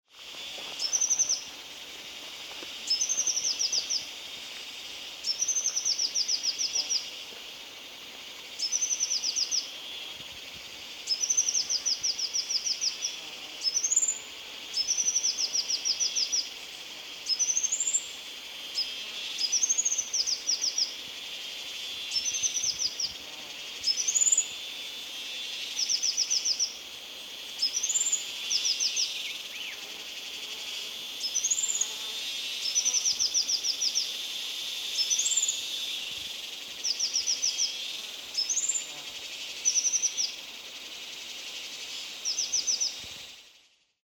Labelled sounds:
Black-throated Sunbird (Aethopyga saturata)
- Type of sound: song
- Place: Baihualing, Gaoligong Shan, Yunnan, China
- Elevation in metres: 1670
- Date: 2008-05-24 16:25